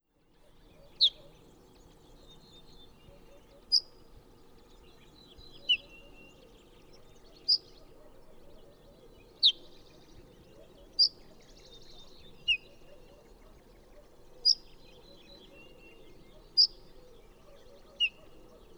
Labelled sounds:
Ortolan Bunting (Emberiza hortulana)
- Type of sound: call
- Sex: male
- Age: adult
- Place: Tierra de Tábara (near Faramontanos de Tábara), Zamora, Castile and León, Spain
- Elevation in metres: 750
- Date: 2023-05-19 07:30